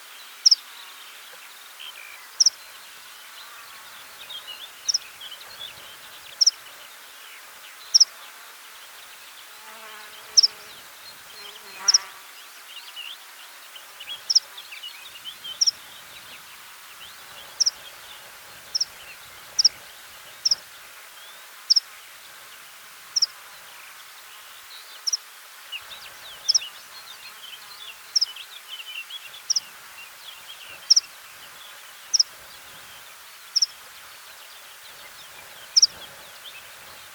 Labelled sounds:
Meadow Pipit (Anthus pratensis)
- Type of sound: alarm call